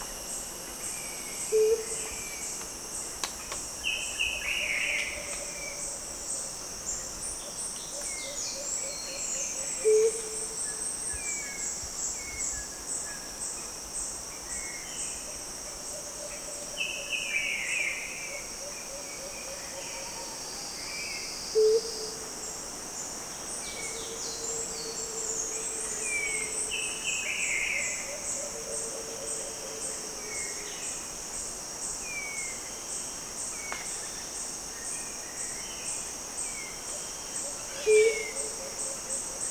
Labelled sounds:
Amethyst Brown Dove (Phapitreron amethystinus)
- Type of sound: call
- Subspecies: amethystinus
- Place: Rajah Sikatuna NP, Bohol, Philippines
- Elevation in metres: 380
- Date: 2014-03-18 08:40